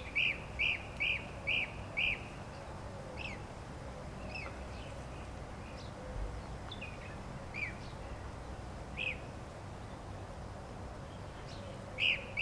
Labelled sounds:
Blue-cheeked Bee-eater (Merops persicus)
- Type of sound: call